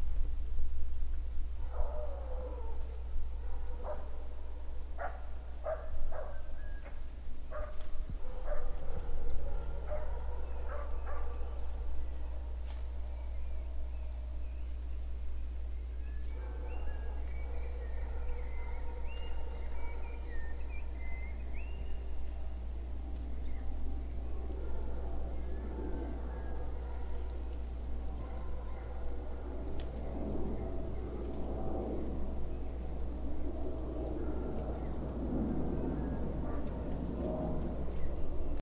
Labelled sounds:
Plushcap (Catamblyrhynchus diadema)
- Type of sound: call